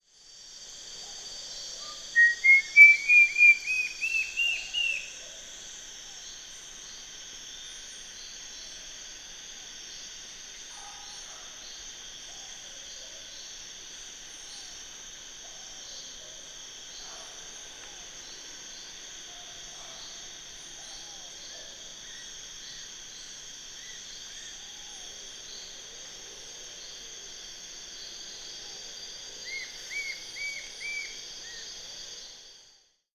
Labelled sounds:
Olivaceous Woodcreeper (Sittasomus griseicapillus)
- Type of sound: song
- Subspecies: amazonus
- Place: Arutam community, Ecuador
- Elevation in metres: 950
- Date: 2015-02-12 09:00